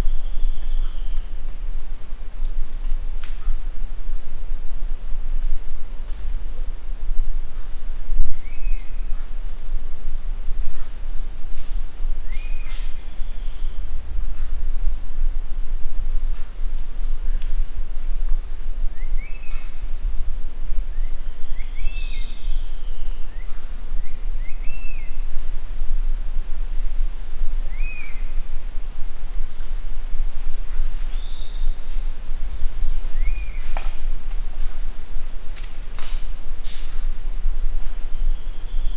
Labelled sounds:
Black Hawk-Eagle (Spizaetus tyrannus)
- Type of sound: song